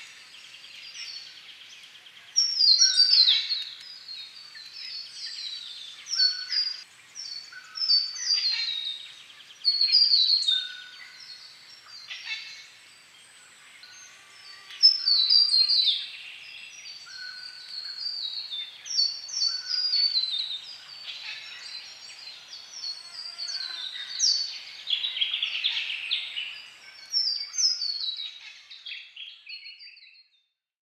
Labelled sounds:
Scarlet Myzomela (Myzomela sanguinolenta)
- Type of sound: song